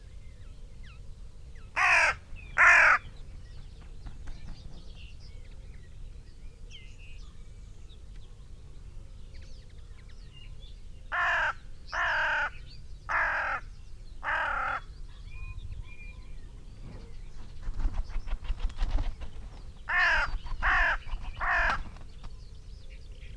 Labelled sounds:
Carrion Crow (Corvus corone)
- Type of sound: call, flight call
- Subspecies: corone
- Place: Ryedale District (near West Lutton), North Yorkshire, Englan, United Kingdom
- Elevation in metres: 90
- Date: 2023-04-08 06:33